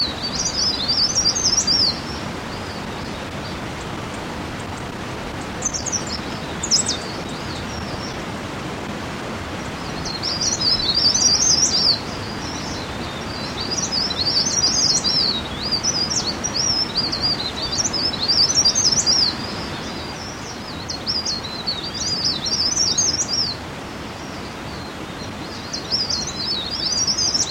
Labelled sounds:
Mountain Leaf Warbler (Phylloscopus trivirgatus)
- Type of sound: song
- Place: Java; Cibodas, Indonesia
- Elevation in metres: 1200
- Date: 1999-01-23
- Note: Previously published on AVoCet as AV5436. Certainty: 100%. ID determined by: not specifically indicated; recordist normally sees birds recorded and indicates if any question; matches XC 36862. GPS: Estimate from GoogleEarth. 1200+ m